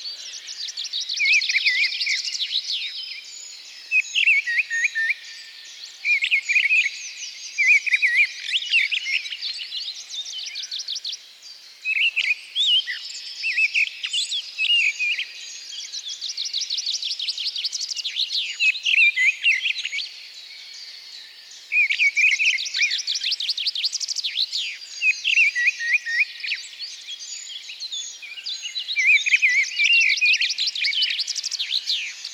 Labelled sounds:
Mistle Thrush (Turdus viscivorus)
- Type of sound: song